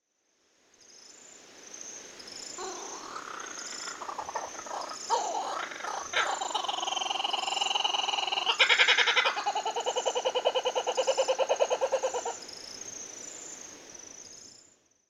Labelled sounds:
Laughing Kookaburra (Dacelo novaeguineae)
- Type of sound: song
- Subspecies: novaeguineae
- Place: Bowra Station, near Cunnamulla, Queensland, Australia
- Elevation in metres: 200
- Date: 2015-10-13 18:30
- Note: Song at dusk from a single bird